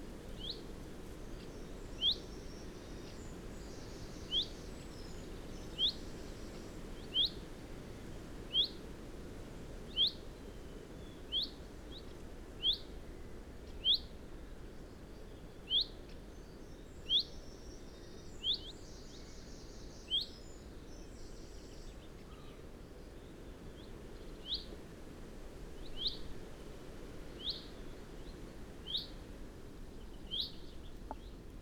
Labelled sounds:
Common Chaffinch (Fringilla coelebs)
- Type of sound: call